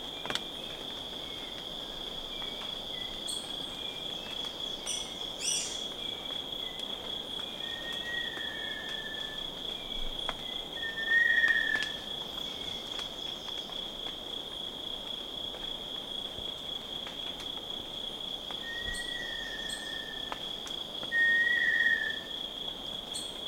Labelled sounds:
Little Tinamou (Crypturellus soui)
- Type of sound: song